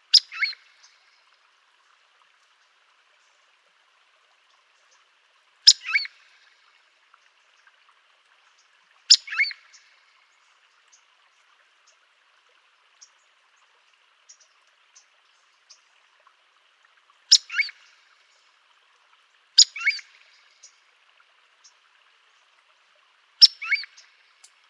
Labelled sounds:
Groove-billed Ani (Crotophaga sulcirostris)
- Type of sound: call